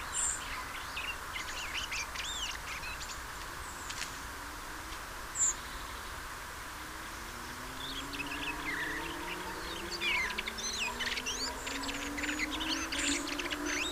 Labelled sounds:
Redwing (Turdus iliacus)
- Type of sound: subsong